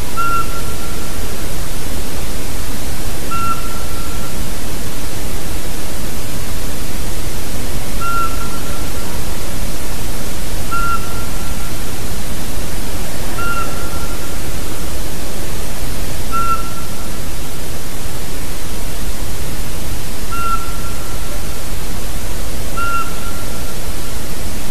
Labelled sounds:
Eurasian Pygmy Owl (Glaucidium passerinum)